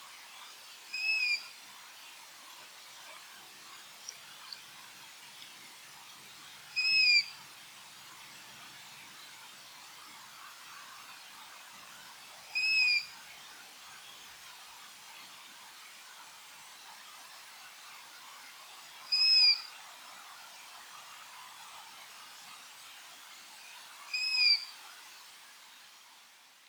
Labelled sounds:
Long-eared Owl (Asio otus)
- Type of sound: begging call